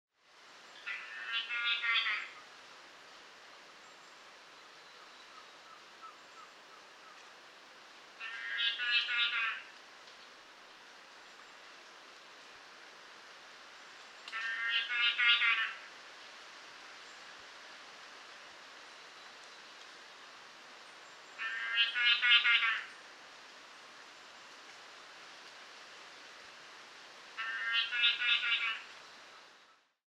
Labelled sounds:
Saffron-crested Tyrant-Manakin (Neopelma chrysocephalum)
- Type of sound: song
- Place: Zanderij, Airport area, Suriname
- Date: 2009-03-14